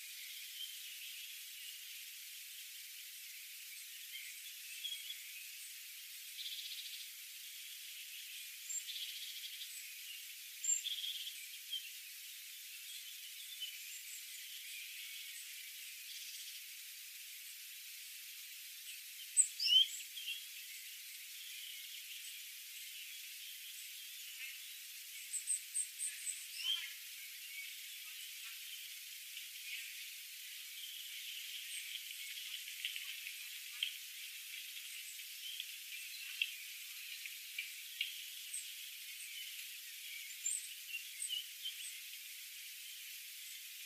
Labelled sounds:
Common Firecrest (Regulus ignicapilla)